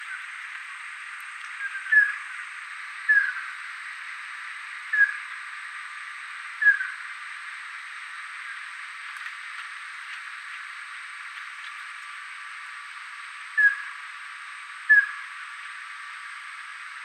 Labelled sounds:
Ruddy Kingfisher (Halcyon coromanda)
- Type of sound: song
- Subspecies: coromanda
- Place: Sundarbans, South 24 Parganas, West Bengal, India
- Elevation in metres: 0
- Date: 2019-08-12 06:58
- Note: Same bird as XC493883